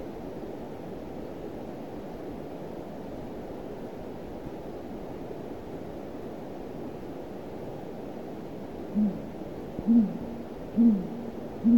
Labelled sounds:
Great Grey Owl (Strix nebulosa)
- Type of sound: song